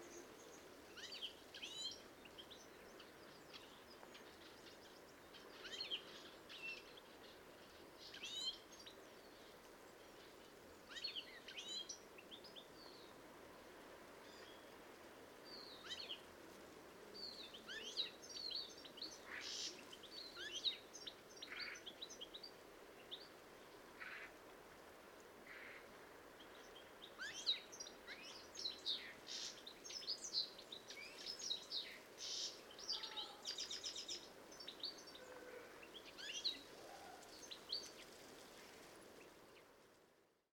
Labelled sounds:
European Goldfinch (Carduelis carduelis)